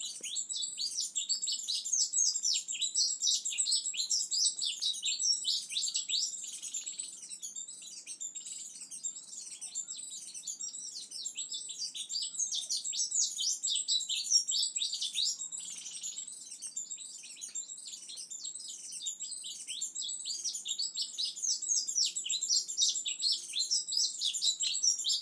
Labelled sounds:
Citrine Warbler (Myiothlypis luteoviridis)
- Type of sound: duet, song
- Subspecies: striaticeps
- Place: Cresta San Lorenzo, Amazonas, Peru
- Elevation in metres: 3100
- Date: 2022-11-17 08:15